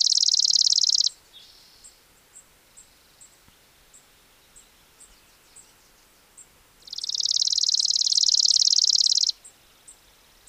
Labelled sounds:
Chipping Sparrow (Spizella passerina)
- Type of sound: song